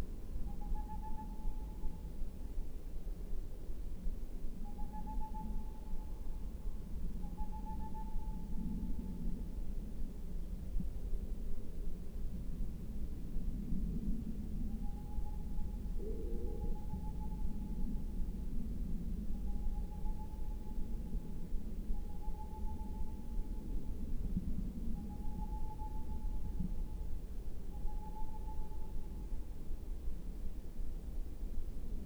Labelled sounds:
Boreal Owl (Aegolius funereus)
- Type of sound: song